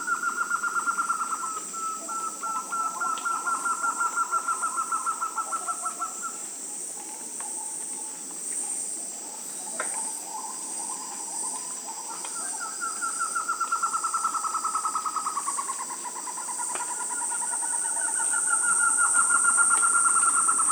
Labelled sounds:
White-tailed Trogon (Trogon chionurus)
- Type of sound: song